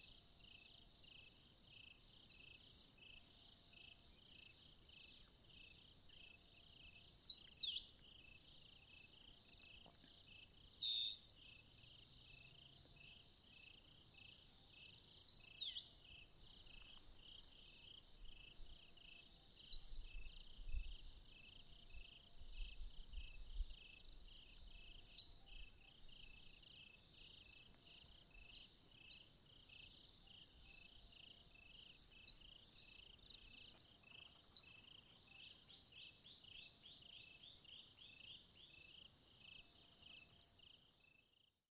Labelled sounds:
Meyer's Parrot (Poicephalus meyeri)
- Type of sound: call